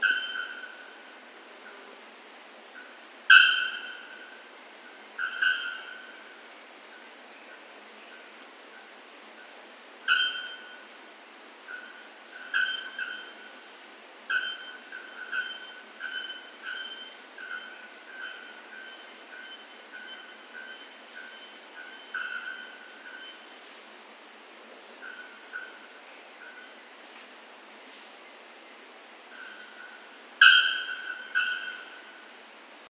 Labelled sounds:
Bare-throated Bellbird (Procnias nudicollis)
- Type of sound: song